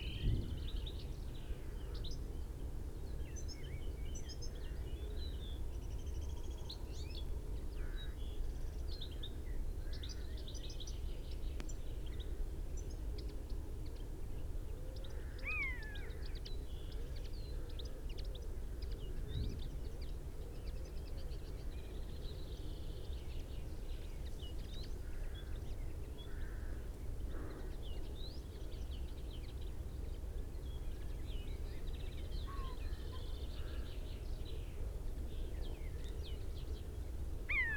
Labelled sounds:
Common Buzzard (Buteo buteo)
- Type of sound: call